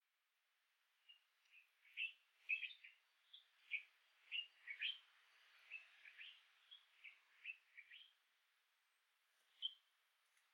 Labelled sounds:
Common Bulbul (Pycnonotus barbatus)
- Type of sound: song
- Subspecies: inornatus
- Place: Simal, Fatick, Senegal
- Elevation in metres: 10
- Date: 2015-05-02 06:30